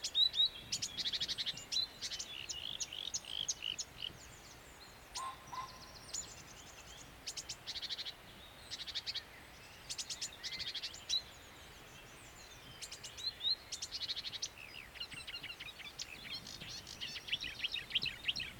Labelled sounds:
Marsh Warbler (Acrocephalus palustris)
- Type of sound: song